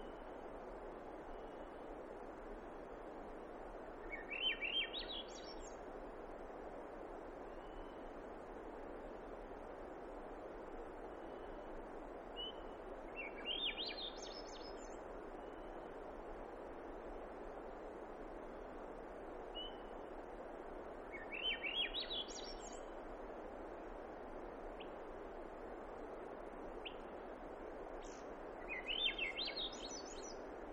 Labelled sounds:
Swainson's Thrush (Catharus ustulatus)
- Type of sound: song